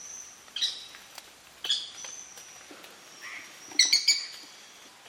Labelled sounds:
White-bellied Tody-Tyrant (Hemitriccus griseipectus)
- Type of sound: call
- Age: adult
- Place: Sinop, Cascalheiras - Mato Grosso, Brazil
- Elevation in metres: 340
- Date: 2023-02-18 7:53
- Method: in the hand